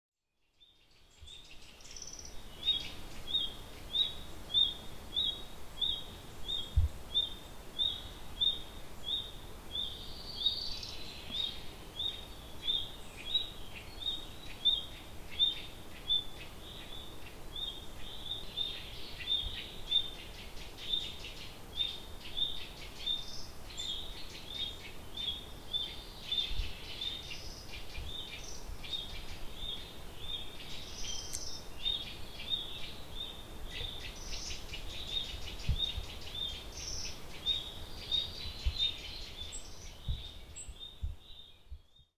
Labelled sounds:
Red-breasted Flycatcher (Ficedula parva)
- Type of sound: call
- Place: Libavá, Olomouc, Olomoucký kraj, Czech Republic
- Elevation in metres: 550
- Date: 2020-07-12 09:30